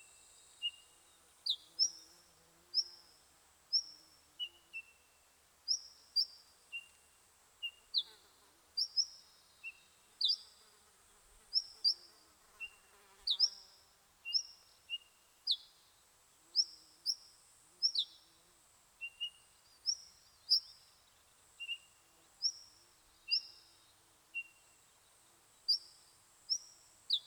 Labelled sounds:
Ortolan Bunting (Emberiza hortulana)
- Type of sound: call